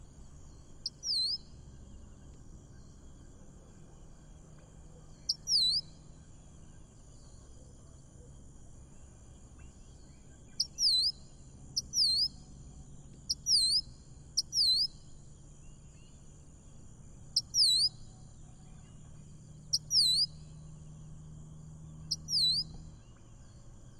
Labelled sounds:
Spot-tailed Nightjar (Hydropsalis maculicaudus)
- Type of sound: song
- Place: Minatitlan, refineria de SAnta Alejandrina, Veracruz, Mexico
- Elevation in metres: 40
- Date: 2016-04-18 06:00